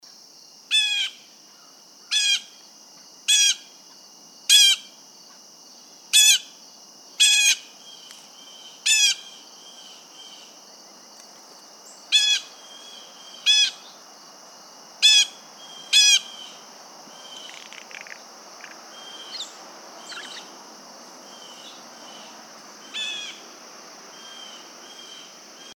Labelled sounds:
Blue Jay (Cyanocitta cristata)
- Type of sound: call
- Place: Old Lyme, CT, United States
- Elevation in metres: 10
- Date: 2000-11-01